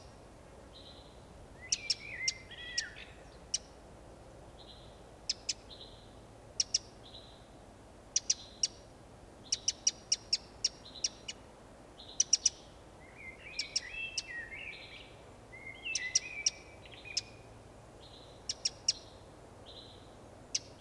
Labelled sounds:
Eurasian Wren (Troglodytes troglodytes)